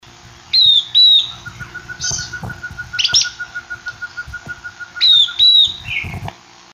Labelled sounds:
Tumbes Pewee (Contopus punensis)
- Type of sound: call
- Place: Quebrada Frejolillo, Peru
- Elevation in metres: 500
- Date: 2007-11-06 10:00